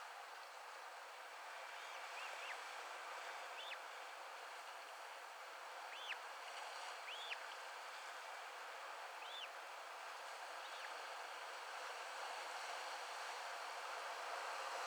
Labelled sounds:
Elliot's Storm Petrel (Oceanites gracilis)